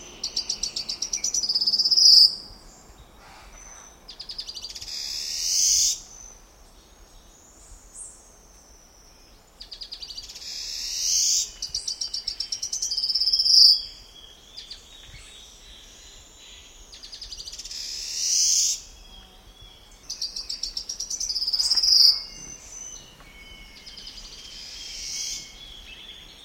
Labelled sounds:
Roraiman Warbler (Myiothlypis roraimae)
- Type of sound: song
- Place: La Escalera, Bolívar, Venezuela
- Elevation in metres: 1400
- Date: 2008-03-12 00:00
- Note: RORAIMAN WARBLER